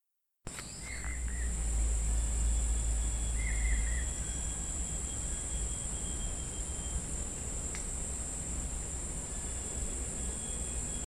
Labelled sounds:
Stork-billed Kingfisher (Pelargopsis capensis)
- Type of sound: call
- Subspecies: innominata
- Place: MJC Forest, Bahagian Kuching, Sarawak, Malaysia
- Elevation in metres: 20
- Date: 2019-05-20 09:05
- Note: Only a short sequence of call made by this species. The bird likely did not stay long in the area, however it must be noted that I did saw a specimen flying near the area a week or two before this recording, though it is unclear whether it was the same bird, but it may be noted that the area can have a population of this species